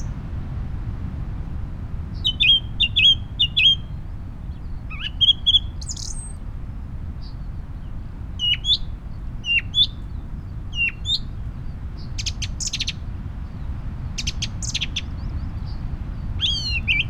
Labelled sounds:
Song Thrush (Turdus philomelos)
- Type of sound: song